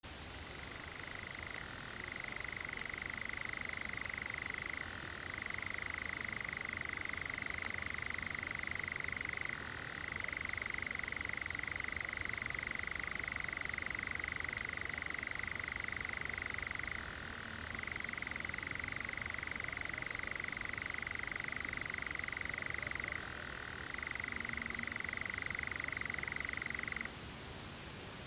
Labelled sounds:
European Nightjar (Caprimulgus europaeus)
- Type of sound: song
- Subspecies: unwini
- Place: Karaulbazar District, Bukhara Province, Uzbekistan
- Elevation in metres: 220
- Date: 2014-05-08 22:30